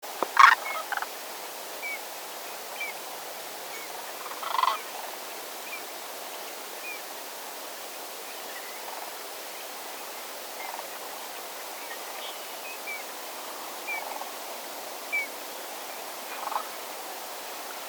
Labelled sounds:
Sandhill Crane (Antigone canadensis)
- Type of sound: call
- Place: NW Oak Island Rd, Sauvie Island, Multnomah County, Oregon, United States
- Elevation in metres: 10
- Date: 2019-11-06 14:32